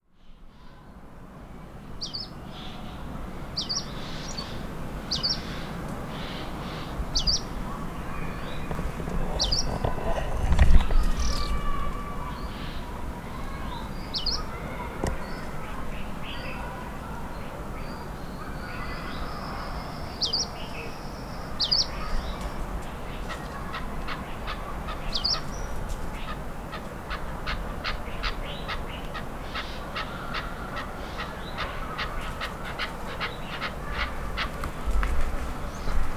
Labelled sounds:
Hume's Leaf Warbler (Phylloscopus humei)
- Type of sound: call
- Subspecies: humei
- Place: Emek Harod (near Heftziba), Yizrael, North District, Israel
- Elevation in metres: -40
- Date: 2023-01-29 14:30
- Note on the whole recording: found one or two days earlier at the Japanese Gardens, Kibbutz Heftzibah in the Harod Valley, Israel